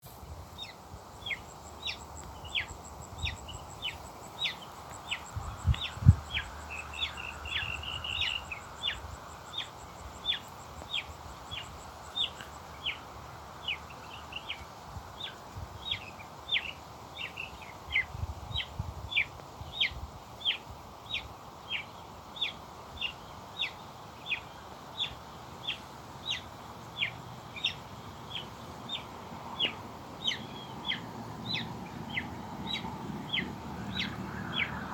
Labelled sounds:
White-gaped Honeyeater (Stomiopera unicolor)
- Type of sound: begging call
- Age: juvenile
- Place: Brinkin, City of Darwin, Northern Territory, Australia
- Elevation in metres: 10
- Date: 2023-07-02 12:16
- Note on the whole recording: begging call of fully-fledged immature following foraging parent